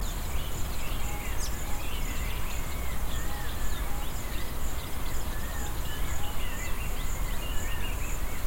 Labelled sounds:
Black-crowned Tchagra (Tchagra senegalus)
- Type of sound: song
- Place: Kitwe Tailings Dam, Kitwe, Copperbelt, Zambia
- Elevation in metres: 1200
- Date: 2013-10-30 16:30